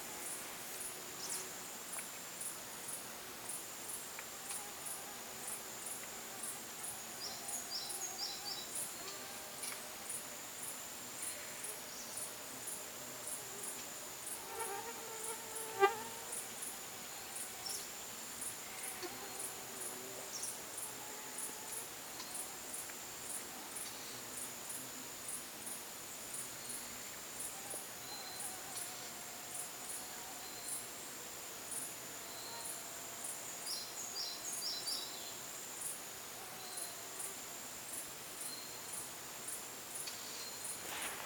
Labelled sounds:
Red-breasted Flycatcher (Ficedula parva)
- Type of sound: song